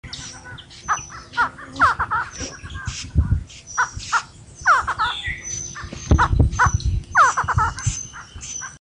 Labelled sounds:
Collared Antshrike (Thamnophilus bernardi)
- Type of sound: call
- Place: Bosque de Pómac, north of Chiclayo, Lambayeque, Peru
- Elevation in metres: 70
- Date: 2007-04-12 8:30